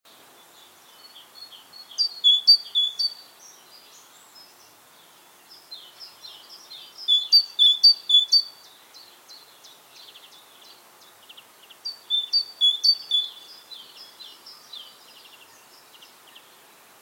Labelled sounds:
Great Tit (Parus major)
- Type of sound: subsong
- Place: Geel, Antwerpen, Vlaanderen, Belgium
- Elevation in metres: 20
- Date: 2020-04-04 15:00